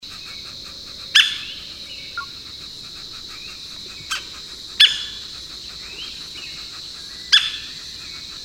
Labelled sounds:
Streak-throated Woodpecker (Picus xanthopygaeus)
- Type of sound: call
- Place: India Jim Corbett National Park (near Garjiya), Nainital, Uttarakhand, India
- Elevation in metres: 500
- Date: 2013-05-28 09:00